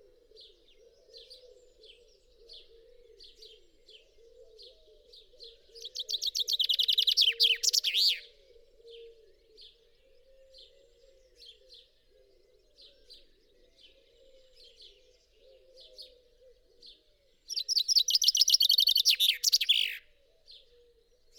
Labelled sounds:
Common Chaffinch (Fringilla coelebs)
- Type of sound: song